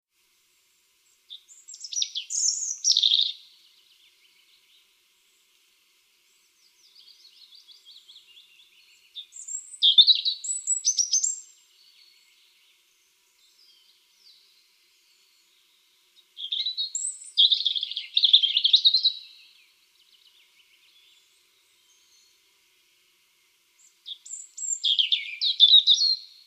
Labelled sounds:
European Robin (Erithacus rubecula)
- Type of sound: Song
- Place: Tivedens National Park, Västergötland, Sweden
- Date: 2008-06-29